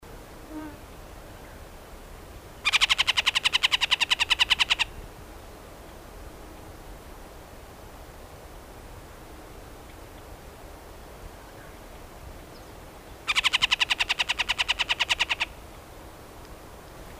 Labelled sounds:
Cinereous Harrier (Circus cinereus)
- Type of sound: alarm call (female)
- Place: Santa Inés, Chile
- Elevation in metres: 490
- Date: 2008-12-17 09:00